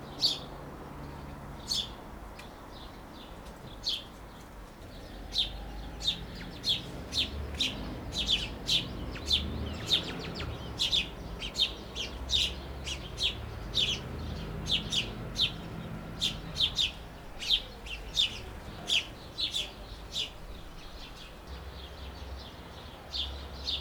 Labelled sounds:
House Sparrow (Passer domesticus)